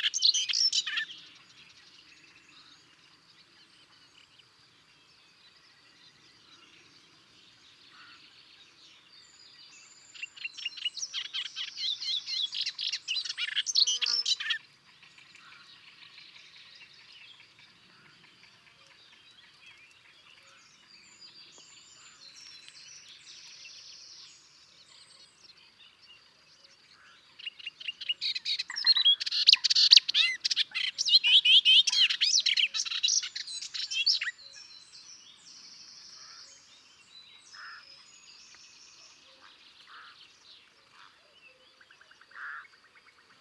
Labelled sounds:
Melodious Warbler (Hippolais polyglotta)
- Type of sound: song